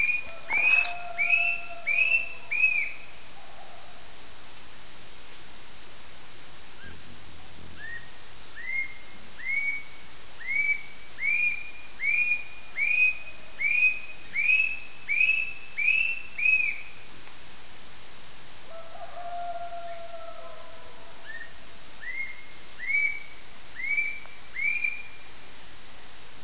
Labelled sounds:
Grey-hooded Attila (Attila rufus)
- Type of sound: song
- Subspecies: rufus
- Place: Rio Bonito de Baixo - Nova Friburgo - RJ, Brazil
- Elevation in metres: 850
- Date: 2014-09-21 15:00